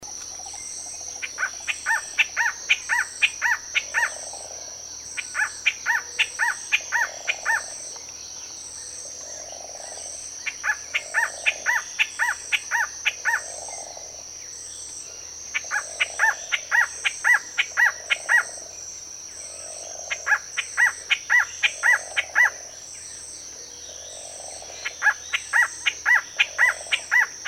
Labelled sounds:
Rio Branco Antbird (Cercomacra carbonaria)
- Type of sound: song
- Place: Roraima. Rio Uraricoera. Ferry on RR-319, Brazil
- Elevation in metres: 70
- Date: 2001-07-13 07:25